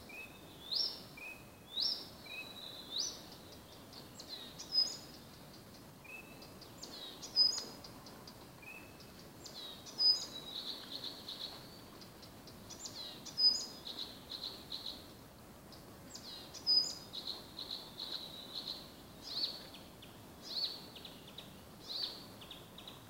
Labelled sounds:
Blyth's Reed Warbler (Acrocephalus dumetorum)
- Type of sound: song